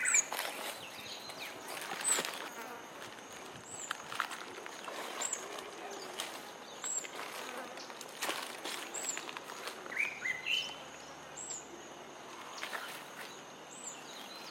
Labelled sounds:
Western Violet-backed Sunbird (Anthreptes longuemarei)
- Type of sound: call
- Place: Katima Mulilo, Zambezi Region, Namibia
- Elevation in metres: 950
- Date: 2016-12-12 15:30
- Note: Soft cheeps from a Violet-backed Sunbird in woodland besides some settling ponds